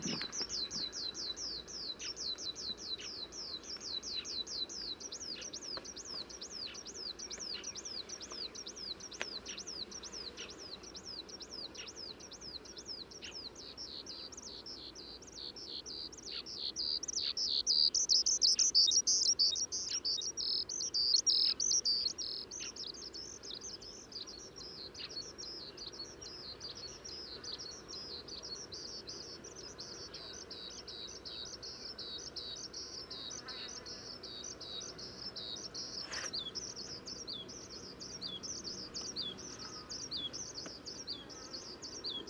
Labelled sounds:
Oriental Skylark (Alauda gulgula)
- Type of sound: song
- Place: Fenglin Township, Taiwan
- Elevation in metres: 80
- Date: 2021-03-30 09:30